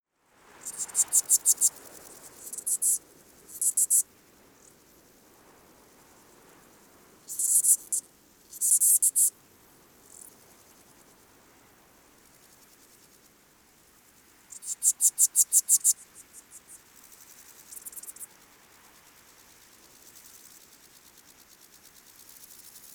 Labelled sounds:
Mieg's Saddle Bush-cricket (Neocallicrania miegii)
- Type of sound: calling song
- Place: Monton de Trigo, Segovia, Castilla y León, Spain
- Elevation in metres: 2000
- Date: 2017-07-14 18:05